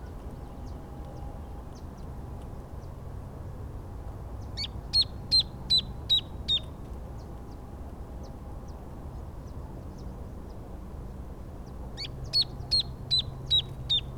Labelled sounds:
Freckle-breasted Thornbird (Phacellodomus striaticollis)
- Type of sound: song